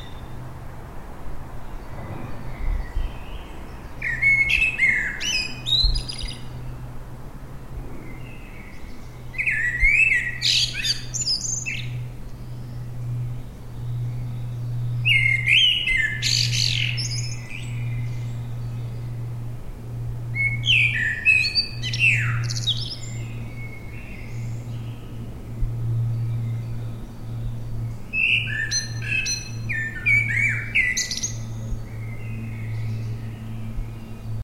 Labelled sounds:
Common Blackbird (Turdus merula)
- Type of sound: song